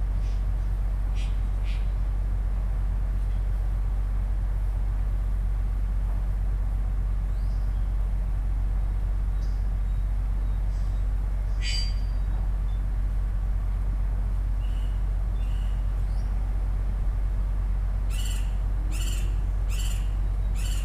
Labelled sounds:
Three-wattled Bellbird (Procnias tricarunculatus)
- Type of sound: song